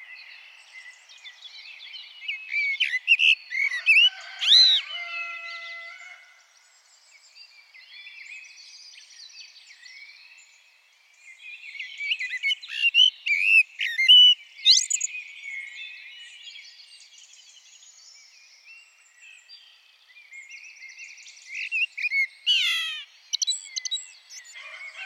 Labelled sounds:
Common Blackbird (Turdus merula)
- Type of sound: song